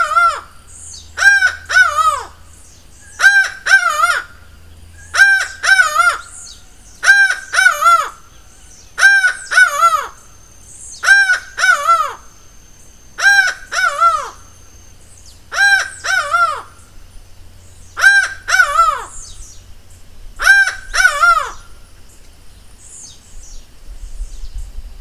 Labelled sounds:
Laughing Falcon (Herpetotheres cachinnans)
- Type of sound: song